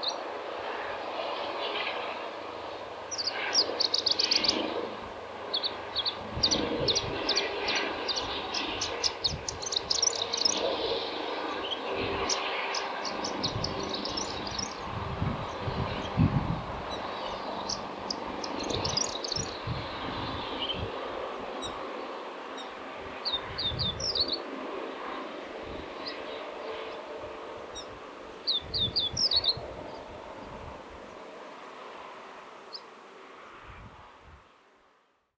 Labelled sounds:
Horsfield's Bush Lark (Mirafra javanica)
- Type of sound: song